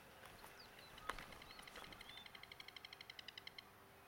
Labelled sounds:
Long-toed Lapwing (Vanellus crassirostris)
- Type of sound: call
- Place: Lake Naivasha Country Club, Naivasha, Kenya
- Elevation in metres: 1900
- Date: 2018-02-25 11:00